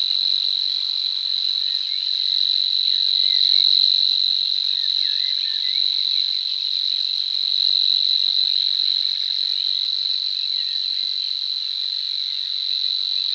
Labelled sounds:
Savi's Warbler (Locustella luscinioides)
- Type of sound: song